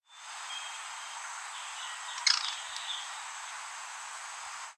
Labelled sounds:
White-cheeked Tody-Flycatcher (Poecilotriccus albifacies)
- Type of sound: call
- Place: Amazon Manu Lodge, Madre de Dios, Peru
- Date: 2009-07-23 10:00
- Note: ID certainty 100%. (Archiv. tape 543 side A track 170 seq. A)